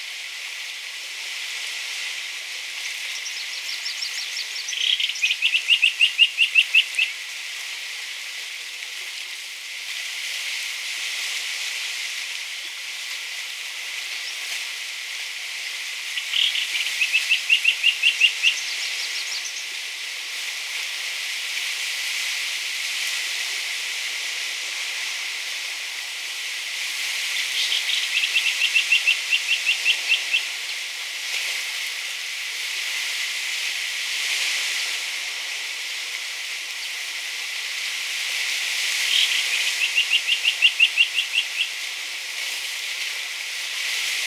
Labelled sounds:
Large Woodshrike (Tephrodornis virgatus)
- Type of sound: call